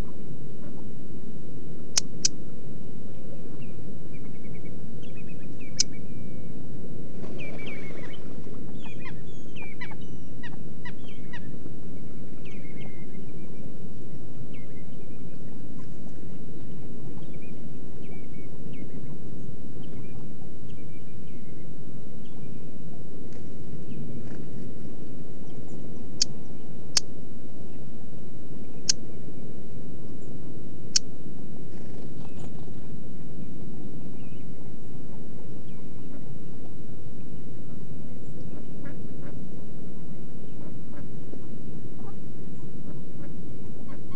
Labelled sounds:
Sedge Warbler (Acrocephalus schoenobaenus)
- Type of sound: call